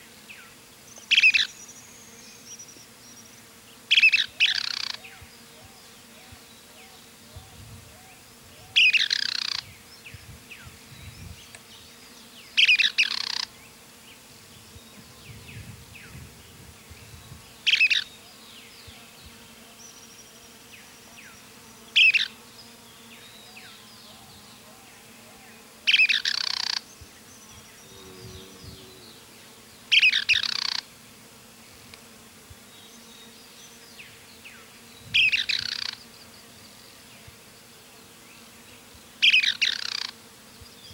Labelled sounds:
Lesser Wagtail-Tyrant (Stigmatura napensis)
- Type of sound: song